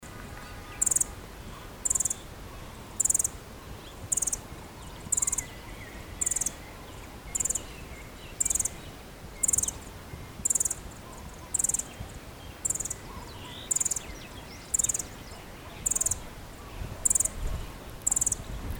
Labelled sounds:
Red Fody (Foudia madagascariensis)
- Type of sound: song
- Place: Jamestown, Jamestown, Saint Helena, United Kingdom
- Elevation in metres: 50
- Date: 2016-04-16 14:00